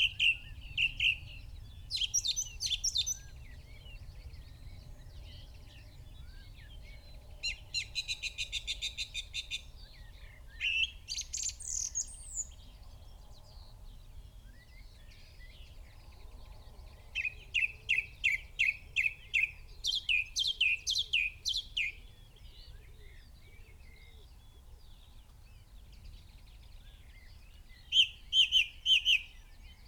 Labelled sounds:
Song Thrush (Turdus philomelos)
- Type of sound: song